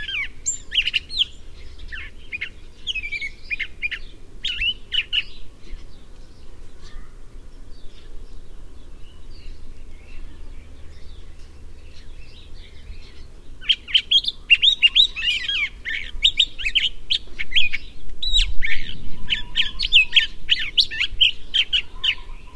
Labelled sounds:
Curve-billed Thrasher (Toxostoma curvirostre)
- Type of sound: song